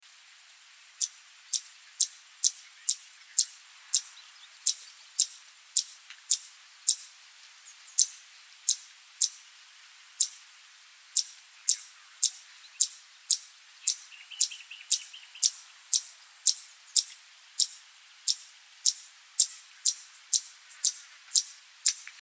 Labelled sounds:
Madagascar Cisticola (Cisticola cherina)
- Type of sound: call
- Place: Roadside pools S of Ifaty, Toliara Prov., Madagascar
- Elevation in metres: 50
- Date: 2010-11-05 8:10